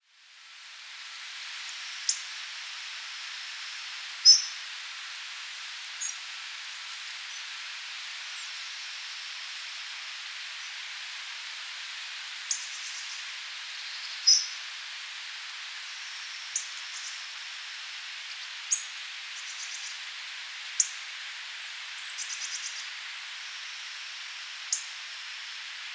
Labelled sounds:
Hawfinch (Coccothraustes coccothraustes)
- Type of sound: song
- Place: Staw GRABOWIEC (near Tychy), Tychy, śląskie, Poland
- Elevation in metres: 260
- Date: 2019-03-13 12:00